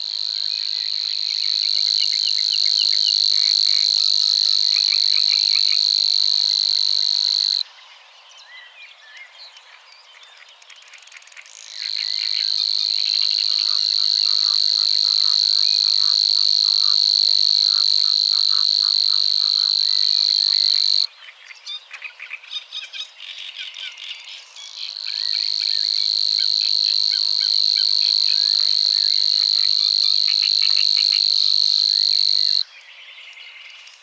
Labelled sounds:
Savi's Warbler (Locustella luscinioides)
- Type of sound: song